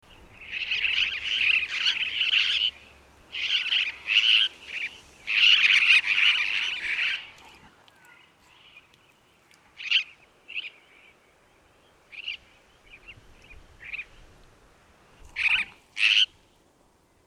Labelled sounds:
Superb Parrot (Polytelis swainsonii)
- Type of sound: call
- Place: Wanganella area, New South Wales, Australia
- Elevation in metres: 90
- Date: 2016-01-14 18:00